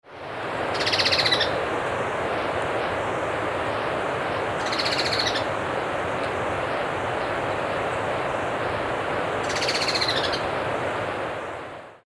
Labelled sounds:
Striped Treehunter (Thripadectes holostictus)
- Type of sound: song
- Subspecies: striatidorsus
- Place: Carchi: El Corazón, Reserva Cerro Golondrinas, Ecuador
- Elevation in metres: 2000
- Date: 1996-05-28 08:41